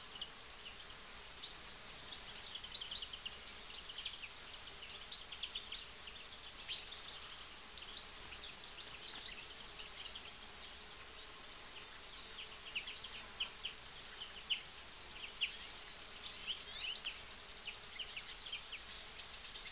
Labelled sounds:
European Greenfinch (Chloris chloris)
- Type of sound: call